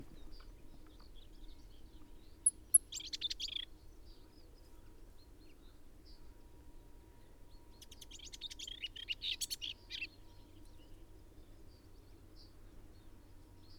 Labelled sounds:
Lesser Whitethroat (Curruca curruca)
- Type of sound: song
- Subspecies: curruca
- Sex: male
- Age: adult
- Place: Ryedale District (near Helperthorpe), North Yorkshire, England, United Kingdom
- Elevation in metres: 110
- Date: 2022-04-25 06:41